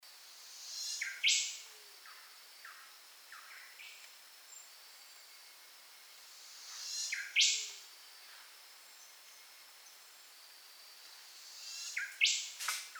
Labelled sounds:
Regent Whistler (Pachycephala schlegelii)
- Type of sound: song
- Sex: male
- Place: Tanah Rubu, Manokwari Regency, West Papua, Indonesia
- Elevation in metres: 1800
- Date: 2018-11-27 10:28
- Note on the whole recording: Several males engaging in some sort of communal singing